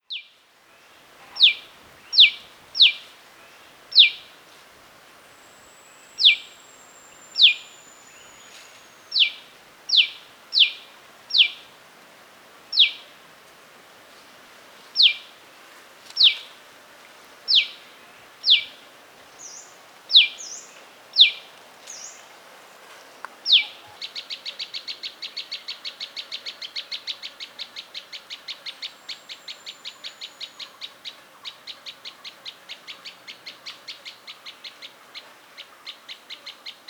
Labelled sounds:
Common Tailorbird (Orthotomus sutorius)
- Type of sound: call, song
- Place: Wanautian Phayaphiphak, Khun Tan District, Chiang Rai, Thailand
- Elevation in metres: 1100
- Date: 2023-12-30 10:51